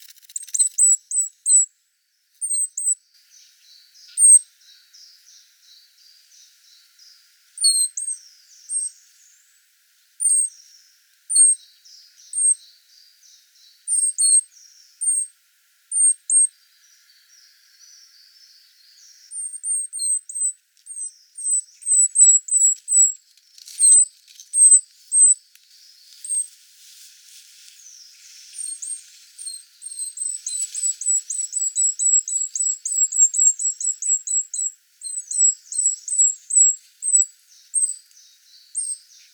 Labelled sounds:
Eurasian Treecreeper (Certhia familiaris)
- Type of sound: call